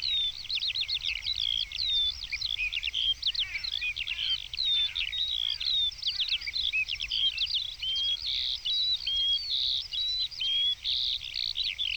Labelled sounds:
Eurasian Skylark (Alauda arvensis)
- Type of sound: song